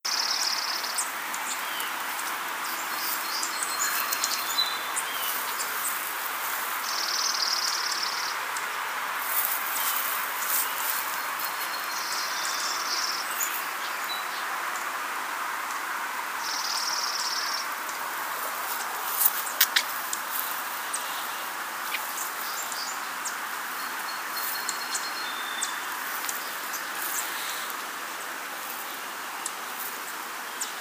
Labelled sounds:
Dark-eyed Junco (Junco hyemalis)
- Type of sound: call, song
- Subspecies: hyemalis
- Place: Yard, Croton, New York, United States
- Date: 2013-03-21 9:05